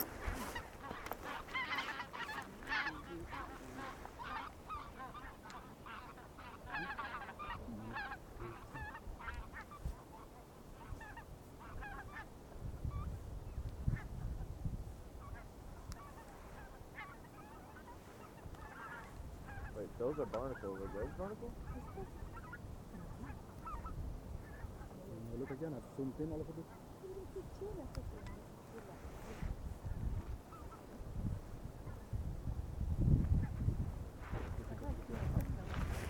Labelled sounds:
Greater White-fronted Goose (Anser albifrons)
- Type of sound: flight call
- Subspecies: flavirostris
- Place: Ytri Tunga Beach, Western Region, Iceland
- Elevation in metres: 0
- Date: 2016-09-11 09:30
- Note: Original recording. Vocalizations from a small flock flying overhead, moving east